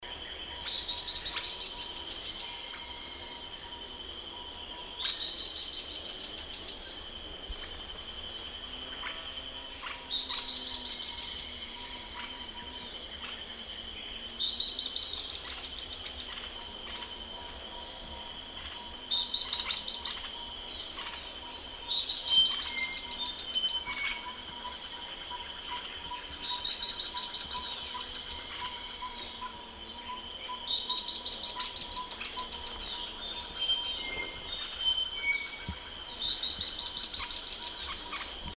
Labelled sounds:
Green Longtail (Urolais epichlorus)
- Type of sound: song
- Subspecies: cinderella
- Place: Mount Cameroon, Cameroon
- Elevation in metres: 1400
- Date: 2012-03-27
- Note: a pair moving the underside of the canopy with a small bird party